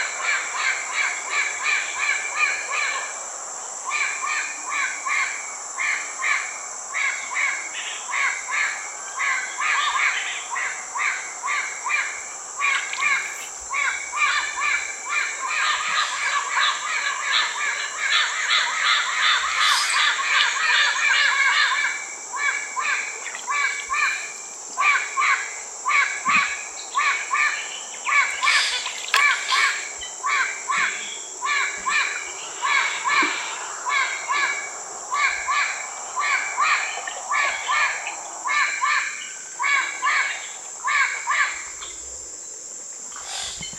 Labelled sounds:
Festive Amazon (Amazona festiva)
- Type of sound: call